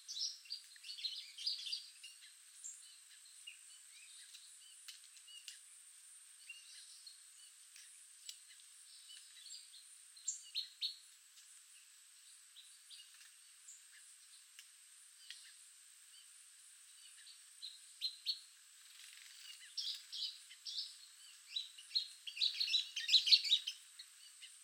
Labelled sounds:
Northern Tufted Flycatcher (Mitrephanes phaeocercus)
- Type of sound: call